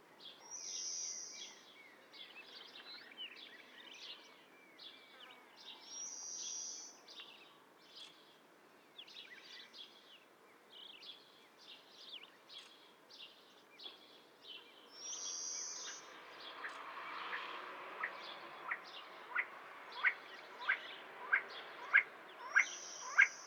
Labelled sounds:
See-see Partridge (Ammoperdix griseogularis)
- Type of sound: song